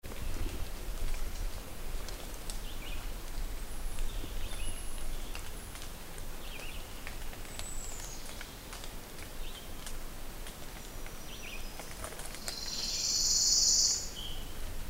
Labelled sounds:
Worm-eating Warbler (Helmitheros vermivorum)
- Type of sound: call, song
- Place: Schoolhouse Gap Trail, Great Smoky Mountains National Park, Tennessee, United States
- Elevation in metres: 500
- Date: 2011-05-25
- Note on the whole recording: A small group moving through Rhododendron